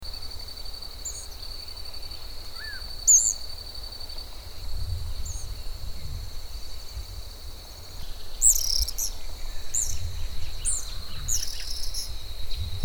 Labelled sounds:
Variegated Flycatcher (Empidonomus varius)
- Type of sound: song
- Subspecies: varius
- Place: Forestal Belga (Cruce Caballero), San Pedro, Misiones, Argentina
- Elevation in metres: 420
- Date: 2019-10-11 10:00
- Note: BLL514-38 "AVES ARGENTINAS/AOP Inventario Fauna"